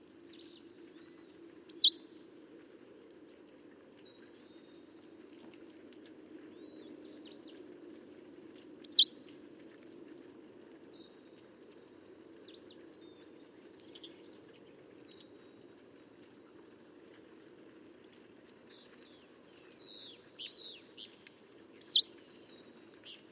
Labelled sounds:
Serra Finch (Embernagra longicauda)
- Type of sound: song
- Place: Morro do Pai Inácio, Chapada Diamantina, Bahia, Brazil
- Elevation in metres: 1100
- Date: 2017-03-29 15:00